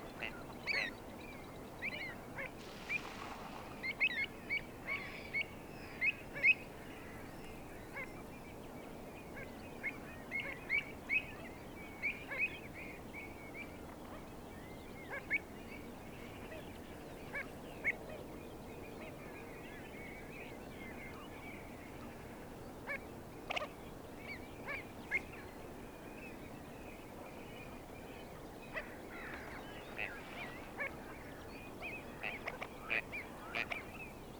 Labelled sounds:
Gadwall (Mareca strepera)
- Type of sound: call